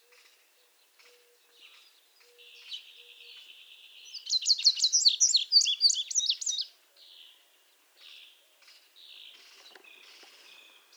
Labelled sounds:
Indigo Bunting (Passerina cyanea)